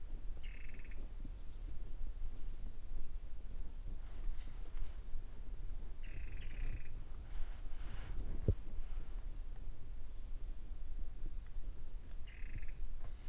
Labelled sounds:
Ochre-faced Tody-Flycatcher (Poecilotriccus plumbeiceps)
- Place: Calilegua, Ledesma, Jujuy Province, Argentina
- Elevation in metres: 1500
- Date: 2022-12-24 07:30